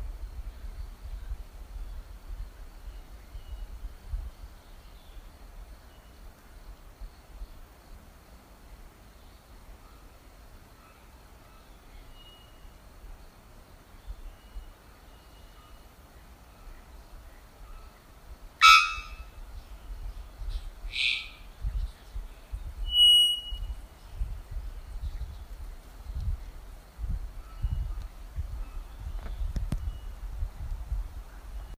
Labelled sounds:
Three-wattled Bellbird (Procnias tricarunculatus)
- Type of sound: song